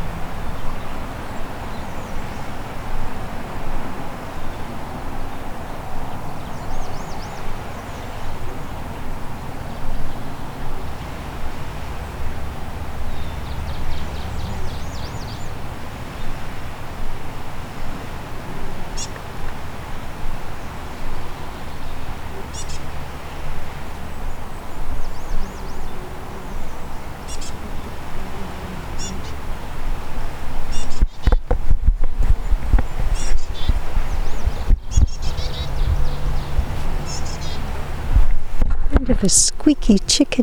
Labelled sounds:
Black-capped Chickadee (Poecile atricapillus)
- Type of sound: call